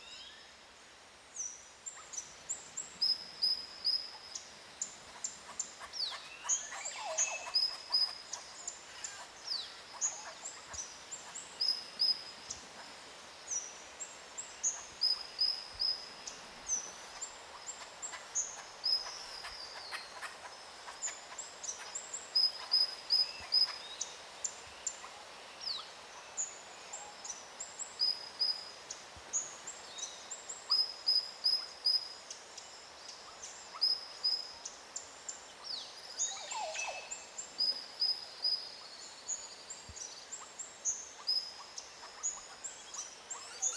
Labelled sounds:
Scaly-breasted Hummingbird (Phaeochroa cuvierii)
- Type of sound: call, song
- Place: Arenal Volcano NP (Observatory Lodge), Alajuela, Costa Rica
- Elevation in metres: 750
- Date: 2019-02-18 06:15